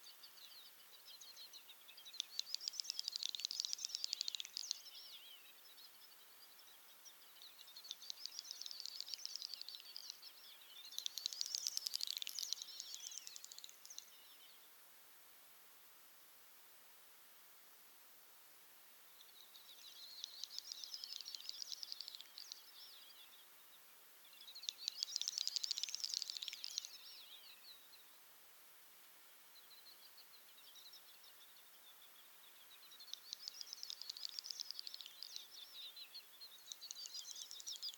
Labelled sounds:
Great Snipe (Gallinago media)
- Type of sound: song